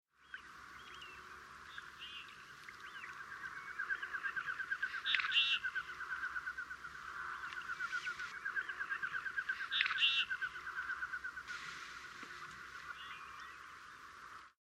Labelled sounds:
Common Goldeneye (Bucephala clangula)
- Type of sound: call
- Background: (Achtergrond: Smient)
- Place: Flauwerse Inlagen, Zeeland, Netherlands
- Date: 2008-02-16 08:10
- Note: Birds in flight